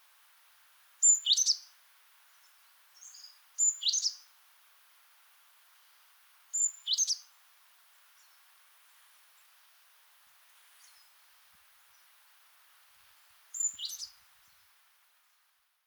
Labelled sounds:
Japanese Tit (Parus minor)
- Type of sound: call